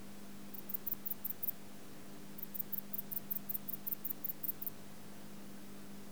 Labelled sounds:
Sepia Bush-cricket (Sepiana sepium)
- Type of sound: calling song
- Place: Evritania, Vraha noerdl. Karpenision, Greece
- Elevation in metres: 650
- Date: 1981-09-17